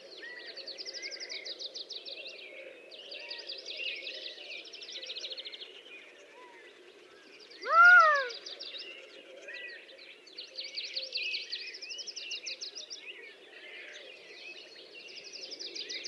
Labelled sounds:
Gambel's Quail (Callipepla gambelii)
- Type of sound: call